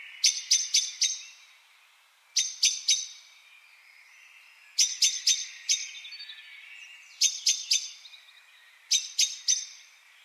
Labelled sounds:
Common Blackbird (Turdus merula)
- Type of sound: call